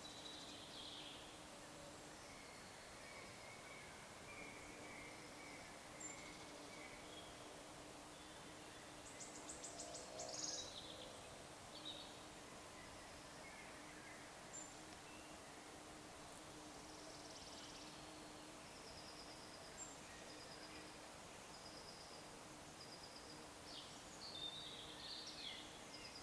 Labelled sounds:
Wood Warbler (Phylloscopus sibilatrix)
- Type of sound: song